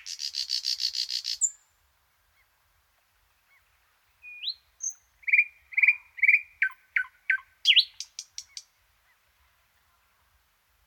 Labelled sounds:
Thrush Nightingale (Luscinia luscinia)
- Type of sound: song